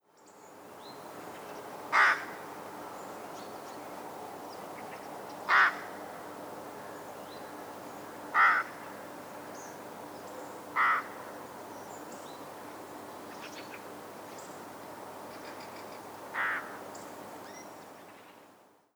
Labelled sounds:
Rook (Corvus frugilegus)
- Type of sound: flight call
- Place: Tartu, Tartu City, Tartu maakond, Estonia
- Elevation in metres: 70
- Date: 2022-08-28 06:30
- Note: Hpf